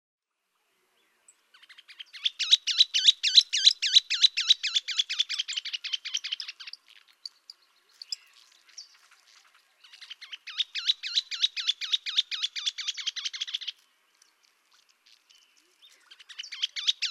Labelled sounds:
Dusky-tailed Canastero (Pseudasthenes humicola)
- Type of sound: song
- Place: Parque Nacional La Campana, Sector Cajón, V Región, Chile
- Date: 2018-12-09 09:30